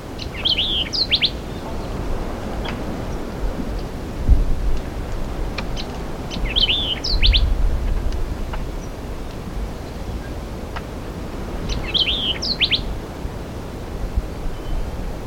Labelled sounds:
White-eyed Vireo (Vireo griseus)
- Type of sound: song